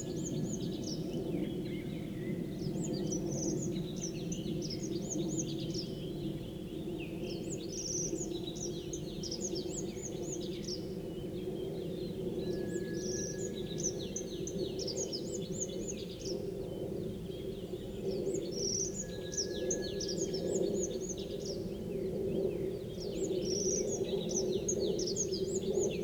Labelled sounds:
Olive-backed Pipit (Anthus hodgsoni)
- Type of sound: song